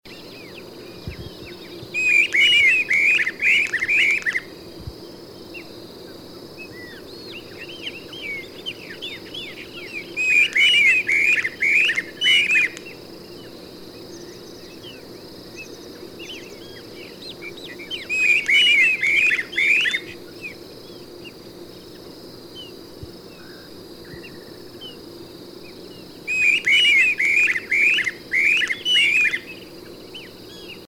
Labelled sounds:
Streamer-tailed Tyrant (Gubernetes yetapa)
- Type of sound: song
- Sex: female, male
- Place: Córrego Fundo, Catalão, Goiás state, Brazil
- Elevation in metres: 700
- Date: 2005-02-17 07:00